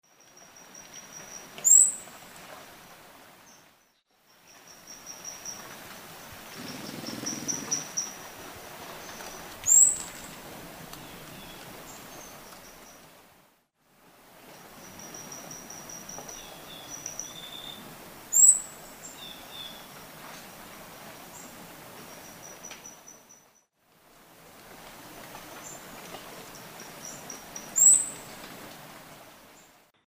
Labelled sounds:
Orange-breasted Fruiteater (Pipreola jucunda)
- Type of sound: call
- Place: Esmeraldas: San Vicente Alto, Cordillera de Lachas, Cotacachi-Cayapas Ecological Reserve, Ecuador
- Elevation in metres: 1750